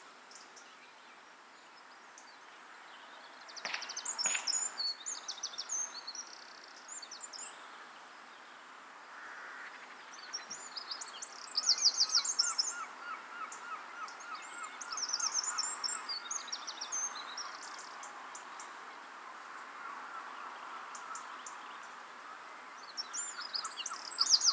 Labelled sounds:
Eurasian Wren (Troglodytes troglodytes)
- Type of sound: song